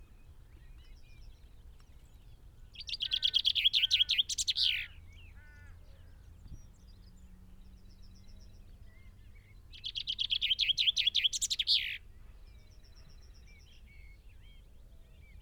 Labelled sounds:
Common Chaffinch (Fringilla coelebs)
- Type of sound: song
- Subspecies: coelebs
- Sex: male
- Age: adult
- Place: Ryedale District, North Yorkshire, England, United Kingdom
- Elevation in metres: 90
- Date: 0202-03-16 07:41
- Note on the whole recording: Chaffinch song ... parabolic with dpa 4060s to MixPre 3 ... not filtered ... background noise